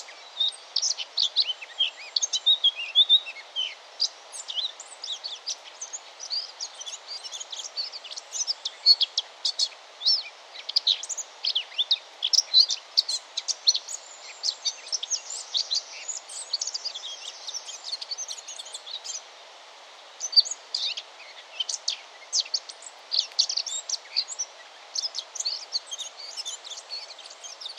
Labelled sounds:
Eurasian Blackcap (Sylvia atricapilla)
- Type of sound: song